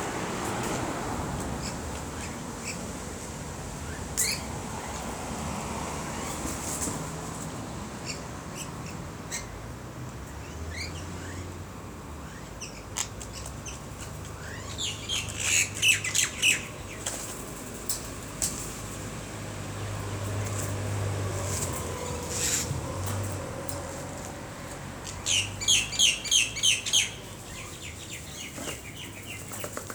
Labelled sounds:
Australian White Ibis (Threskiornis molucca)
- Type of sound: call